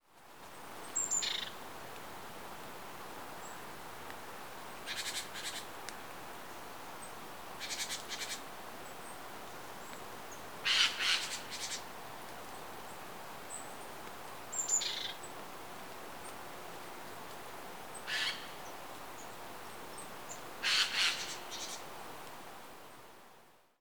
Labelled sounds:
Great Tit (Parus major)
- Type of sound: call
- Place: Gemeinde Schlins (near Schlins), Feldkirch, Vorarlberg, Austria
- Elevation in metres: 550
- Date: 2021-12-29 10:00
- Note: ZOOM H4n pro (+Windshield)